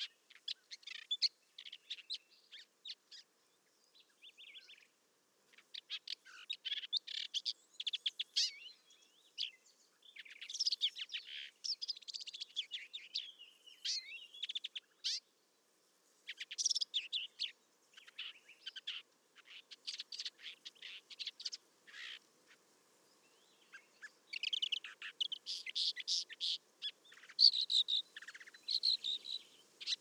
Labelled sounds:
Woodchat Shrike (Lanius senator)